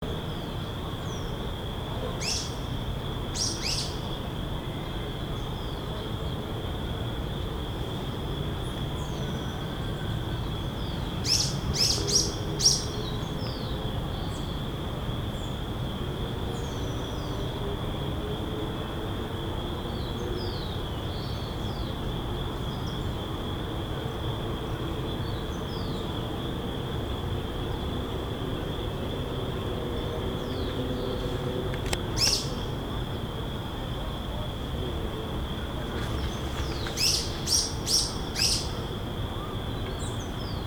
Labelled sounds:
Golden-crowned Flycatcher (Myiodynastes chrysocephalus)
- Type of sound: call
- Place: Jardín Botánico Universidad de Caldas (Manizales), Colombia
- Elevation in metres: 2100
- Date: 2012-04-10 08:07